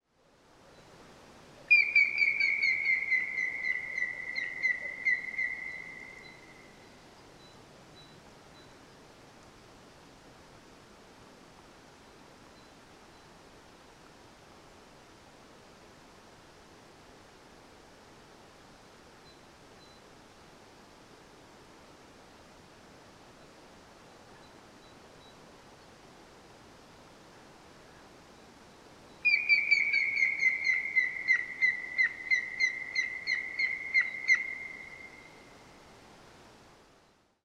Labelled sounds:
Grey-headed Woodpecker (Picus canus)
- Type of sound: song
- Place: Degersjön, Umeå Municipality, Västerbottens län, Sweden
- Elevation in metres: 50
- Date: 2024-03-11 07:00